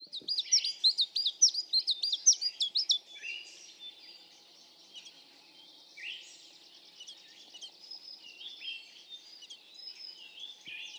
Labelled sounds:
Common Chiffchaff (Phylloscopus collybita)
- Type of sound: song
- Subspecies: tristis
- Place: Mirnoye, Turukhansky District, Krasnoyarsk Krai, Russian Federation
- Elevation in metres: 20
- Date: 2017-06-07 09:00